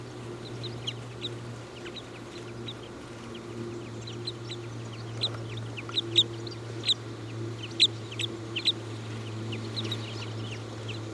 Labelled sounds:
Red Crossbill (Loxia curvirostra)
- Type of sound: flight call
- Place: Carolles, Manche, Normandie, France
- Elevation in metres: 40
- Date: 2021-10-18 09:00